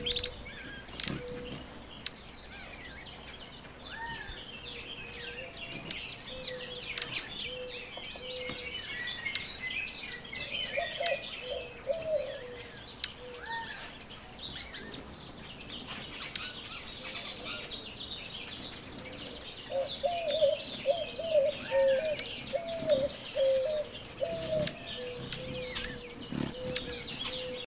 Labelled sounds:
Rivoli's Hummingbird (Eugenes fulgens)